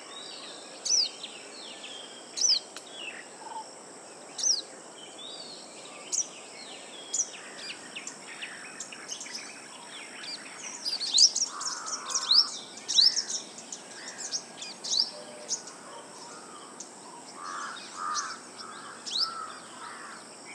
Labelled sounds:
Purple-rumped Sunbird (Leptocoma zeylonica)
- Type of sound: call